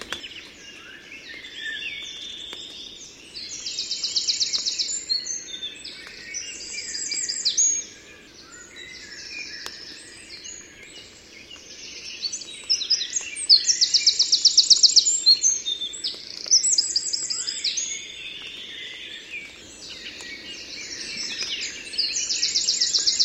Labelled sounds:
Eurasian Wren (Troglodytes troglodytes)
- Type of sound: song